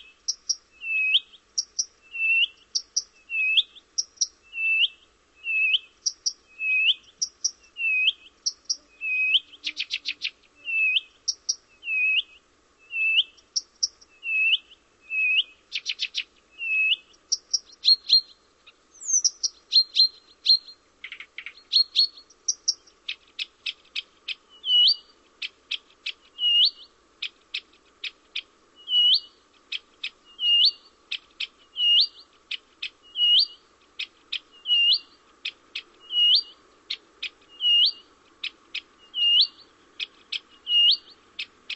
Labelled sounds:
Blyth's Reed Warbler (Acrocephalus dumetorum)
- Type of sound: song